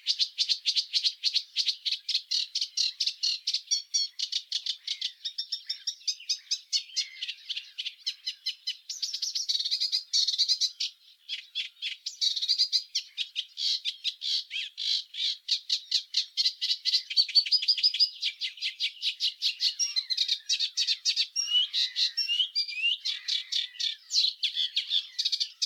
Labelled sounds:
Eurasian Reed Warbler (Acrocephalus scirpaceus)
- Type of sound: song